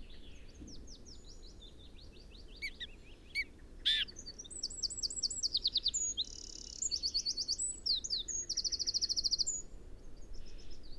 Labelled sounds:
Song Thrush (Turdus philomelos)
- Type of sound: song